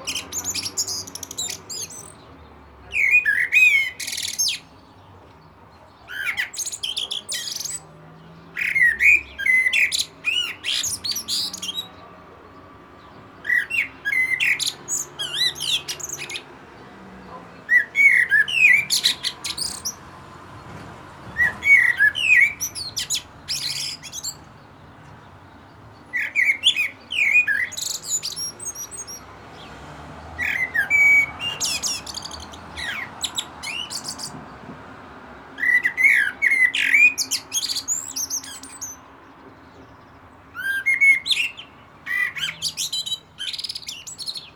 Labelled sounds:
Common Blackbird (Turdus merula)
- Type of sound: song